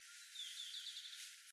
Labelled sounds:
Golden-faced Tyrannulet (Zimmerius chrysops)
- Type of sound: song
- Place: Santa Cecilia, Serrania de San Lucas, Colombia
- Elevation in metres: 1550
- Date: 2010-01-09 12:00
- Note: Song of a bird in a mixed insectivorous flock